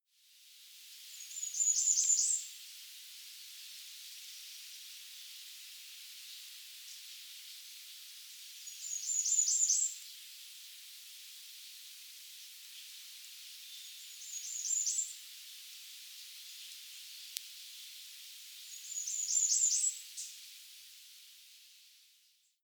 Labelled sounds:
Blackburnian Warbler (Setophaga fusca)
- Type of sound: song
- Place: Locust Spring, Blue Grass, Highland County, Virginia, United States
- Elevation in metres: 1100
- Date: 2017-06-03 11:05
- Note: Field Number: VA2017 JRS 65 & VA2017 JRS 66 & VA2017 JRS 67 (combined)